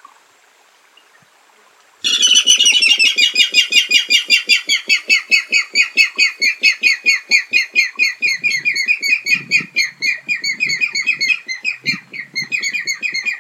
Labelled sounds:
African Rail (Rallus caerulescens)